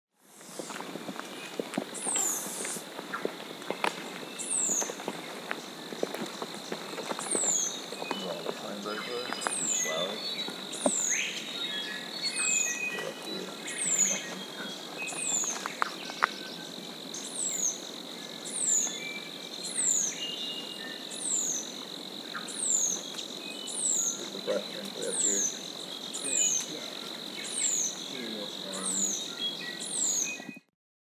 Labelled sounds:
White-naped Brushfinch (Atlapetes albinucha)
- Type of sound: call
- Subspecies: albinucha
- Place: Carretera 175, Oaxaca-Tuxtepec-km73.5, Oaxaca, Mexico
- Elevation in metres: 1400
- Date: 2017-12-22 09:00
- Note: Response to scold tape from a pair as they worked around the edge of a clearing on steep slope along road in subtropical cloudforest